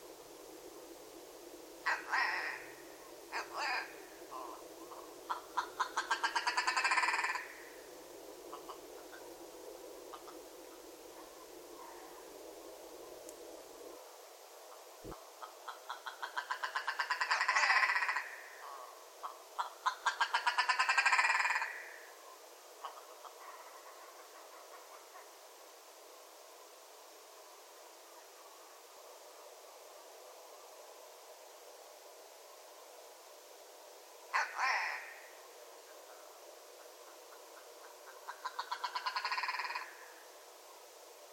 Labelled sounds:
Willow Ptarmigan (Lagopus lagopus)